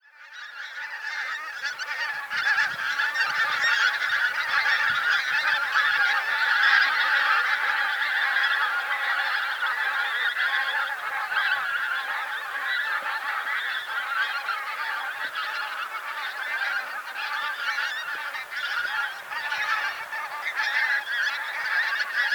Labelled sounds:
Pink-footed Goose (Anser brachyrhynchus)
- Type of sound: call, flight call
- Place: Levanger, Nord-Trøndelag, Norway
- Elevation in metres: 60
- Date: 2015-04-18 18:30
- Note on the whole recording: App 500 individuals flying